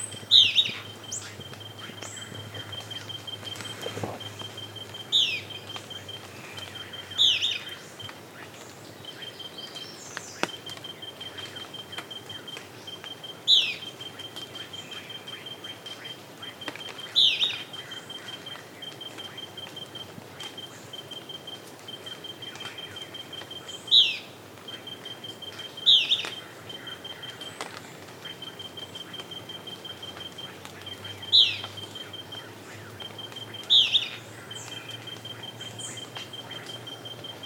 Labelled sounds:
Euler's Flycatcher (Lathrotriccus euleri)
- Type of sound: song